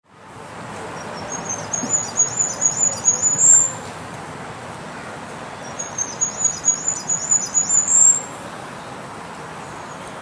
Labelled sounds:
Common Firecrest (Regulus ignicapilla)
- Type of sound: song
- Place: London Zoo (Woodland Walk), Greater London, England, United Kingdom
- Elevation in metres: 40
- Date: 2018-10-05 13:30
- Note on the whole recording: Extraordinary variation in this individual, giving a virtually perfect Goldcrest song for several motifs and then switching to a normal Firecrest. Watched singing down to about 3m away while recording on a phone. At ~0:20 the bird makes the first switch to a Firecrest song